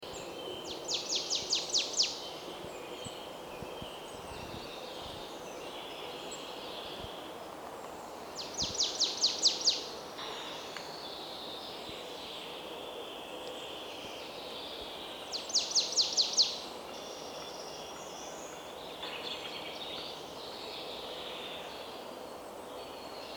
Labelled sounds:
Marsh Tit (Poecile palustris)
- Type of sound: song
- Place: Lheebroekerzand, Drenthe, Netherlands
- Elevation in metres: 10
- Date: 2009-03-13